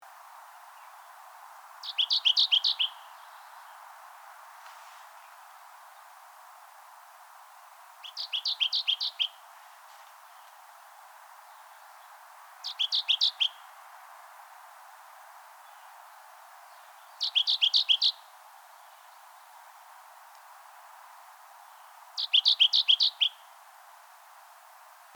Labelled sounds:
Olive Warbler (Peucedramus taeniatus)
- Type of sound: song
- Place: Barfoot Junction, Cochise Co., Arizona, United States
- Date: 2009-05-31 10:00